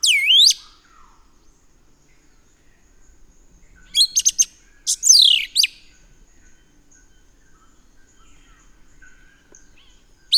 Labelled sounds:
Yellow-legged Thrush (Turdus flavipes)
- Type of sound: song